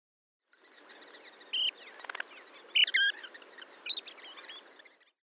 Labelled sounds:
Least Sandpiper (Calidris minutilla)
- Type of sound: call
- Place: Biolab Road, Canaveral National Seashore, Brevard County, Florida, United States
- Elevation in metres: 0
- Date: 2013-07-18 10:20
- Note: call came from two birds, one chasing the other, among a spread out feeding flock of mostly Least Sandpipers